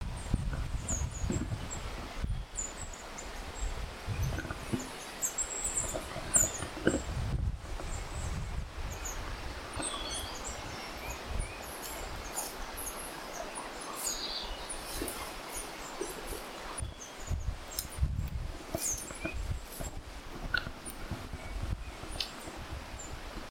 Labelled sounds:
Gilt-edged Tanager (Tangara cyanoventris)
- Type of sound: song
- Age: adult
- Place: Resende, Rio de Janeiro, Brazil
- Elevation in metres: 800
- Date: 2021-09-23 9:47